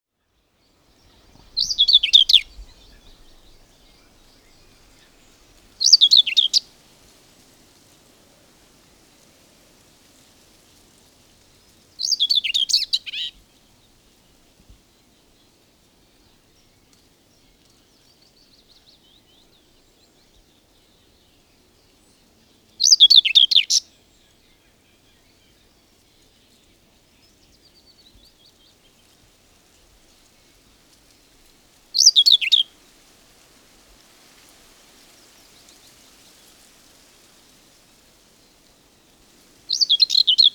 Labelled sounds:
Common Whitethroat (Curruca communis)
- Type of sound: song
- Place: Marcilly-en-Gault, Loir-et-Cher, Centre, France
- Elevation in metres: 110
- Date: 1993-05-22 10:00